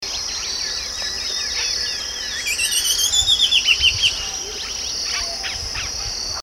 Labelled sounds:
Yellow-cheeked Becard (Pachyramphus xanthogenys)
- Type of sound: call
- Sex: male
- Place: Ramal do Noca, Rio Branco, Acre, Brazil
- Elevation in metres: 200
- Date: 2018-08-08 08:00